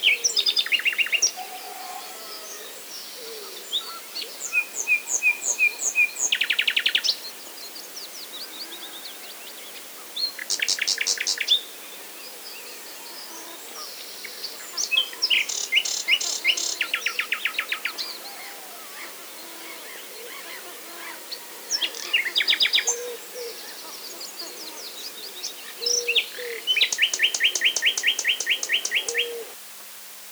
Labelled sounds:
Common Nightingale (Luscinia megarhynchos)
- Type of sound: song